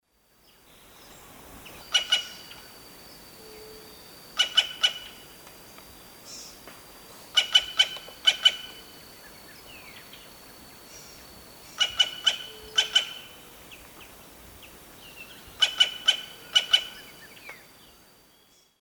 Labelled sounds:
White-tailed Jay (Cyanocorax mystacalis)
- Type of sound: call
- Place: Loja: Macará-Zapotillo road, Ecuador
- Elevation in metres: 600